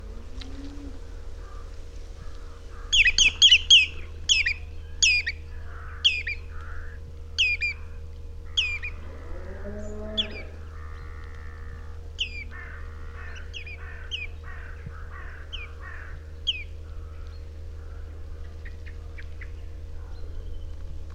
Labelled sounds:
Common Redshank (Tringa totanus)
- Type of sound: flight call
- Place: Ireland (near Cobh), Cork, County Cork, Ireland
- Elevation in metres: 0
- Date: 2021-01-23 16:30